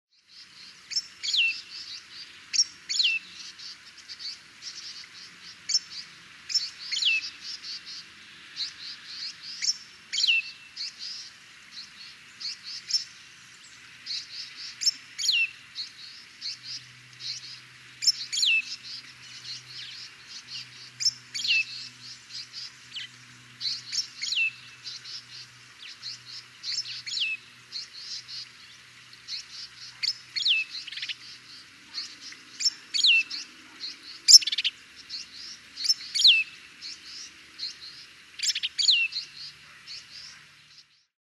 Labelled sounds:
Kurrichane Thrush (Turdus libonyana)
- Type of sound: call
- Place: Polokwane Game Reserve, Polokwane, Limpopo, South Africa
- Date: 2013-02-04 06:00